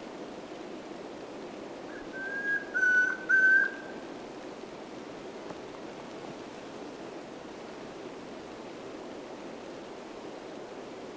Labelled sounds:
Chestnut-crowned Antpitta (Grallaria ruficapilla)
- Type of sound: song